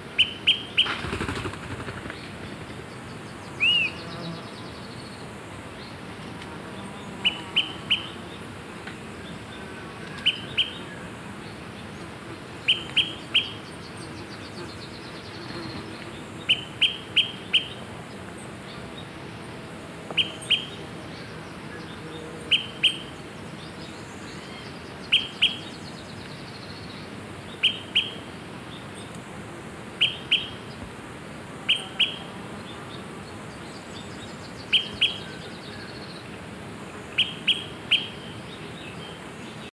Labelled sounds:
Smoke-colored Pewee (Contopus fumigatus)